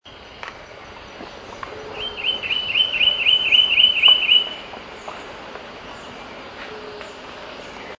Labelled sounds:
Lemon-chested Greenlet (Hylophilus thoracicus)
- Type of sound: song
- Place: Brazil Tijuca National Park - RJ, Brazil
- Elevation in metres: 800
- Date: 2006-12-27 10:00